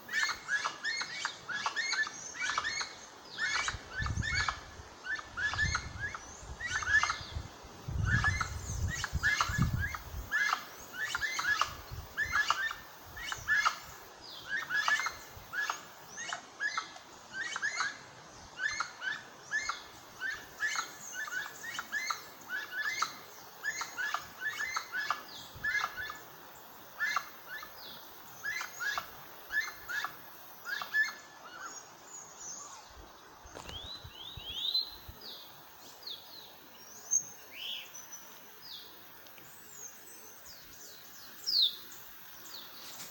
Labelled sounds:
Grey-headed Chachalaca (Ortalis cinereiceps)
- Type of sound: alarm call